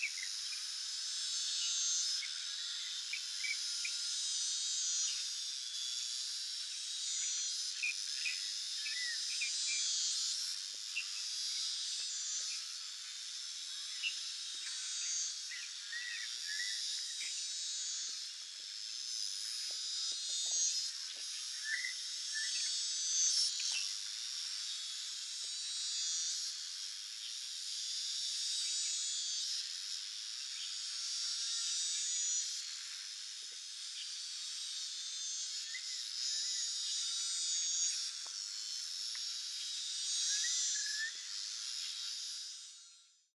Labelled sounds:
Crested Serpent Eagle (Spilornis cheela)
- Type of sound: song